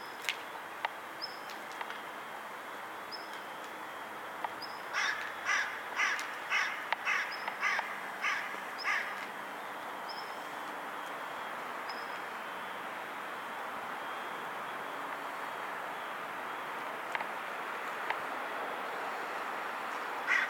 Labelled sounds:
Black Redstart (Phoenicurus ochruros)
- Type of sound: call